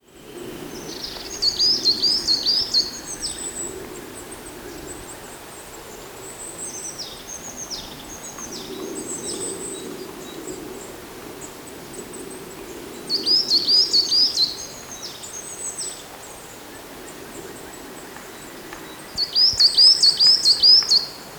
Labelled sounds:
Coal Tit (Periparus ater)
- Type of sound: song
- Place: Gmina Kobiór, pszczyński, śląskie, Poland
- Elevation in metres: 260
- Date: 2019-02-15 12:00
- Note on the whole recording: The same bird as XC456867. Mixed forest. High pass filter 500 Hz. ZOOM H1